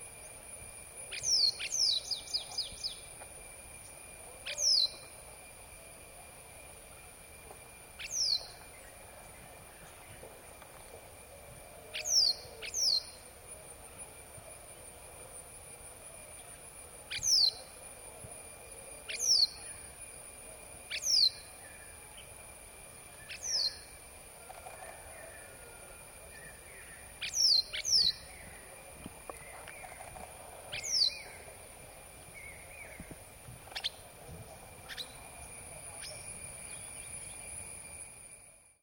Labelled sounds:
White-browed Wagtail (Motacilla maderaspatensis)
- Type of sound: call